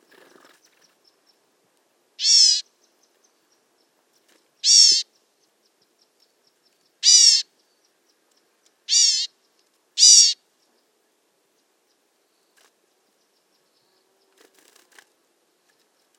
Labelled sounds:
Black-capped Gnatcatcher (Polioptila nigriceps)
- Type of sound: call